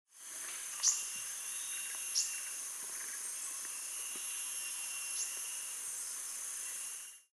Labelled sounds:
Plain Sunbird (Anthreptes simplex)